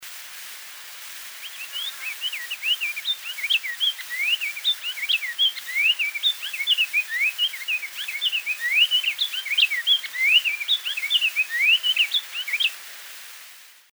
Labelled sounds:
Cinnamon Tanager (Schistochlamys ruficapillus)
- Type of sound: song
- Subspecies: ruficapillus
- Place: Parque Nacional Serra da Canastra, São Roque de Minas, MG, Brazil
- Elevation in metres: 1350
- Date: 1998-10-21 16:00